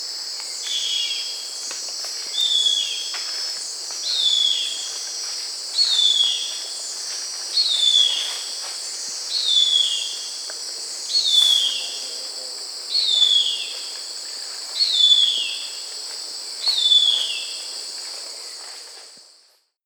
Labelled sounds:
Harpy Eagle (Harpia harpyja)
- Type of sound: call
- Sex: male
- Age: juvenile
- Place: Reserva Natural Palmarí, Rio Javarí, AM, Brazil
- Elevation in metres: 80
- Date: 2020-09-21 09:30